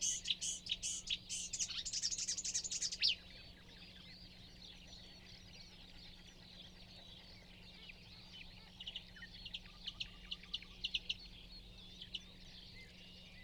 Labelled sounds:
Marsh Warbler (Acrocephalus palustris)
- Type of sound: song